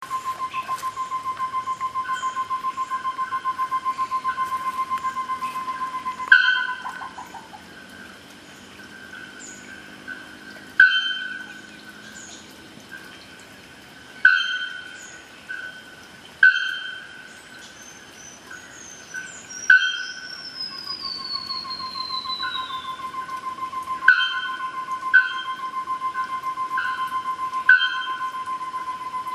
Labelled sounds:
Short-tailed Antthrush (Chamaeza campanisona)
- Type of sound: song
- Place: Cotia, Cotia, São Paulo, Brazil
- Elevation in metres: 800
- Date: 2014-12-22 08:30